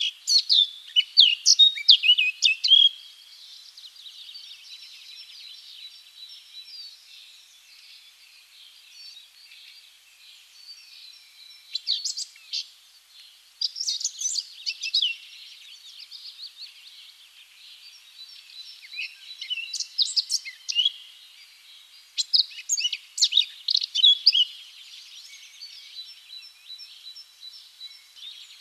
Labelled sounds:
Eurasian Blackcap (Sylvia atricapilla)
- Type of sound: song